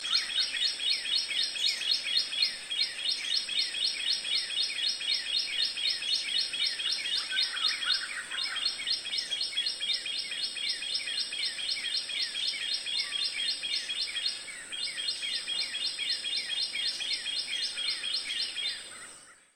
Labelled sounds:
Banded Prinia (Prinia bairdii)
- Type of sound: song
- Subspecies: bairdii
- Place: Nyonié, Estuaire, Gabon
- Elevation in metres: 70
- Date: 2019-08-30 07:30